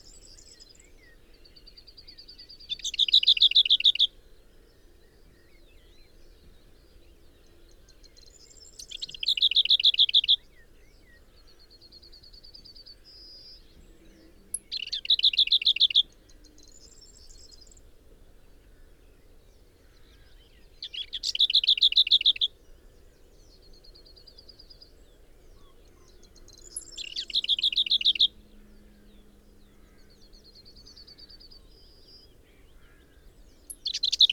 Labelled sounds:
Lesser Whitethroat (Curruca curruca)
- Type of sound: song